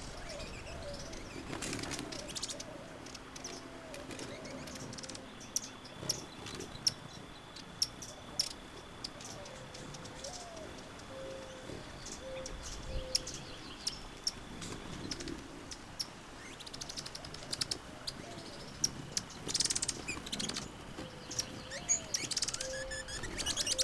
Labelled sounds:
Rivoli's Hummingbird (Eugenes fulgens)
- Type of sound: call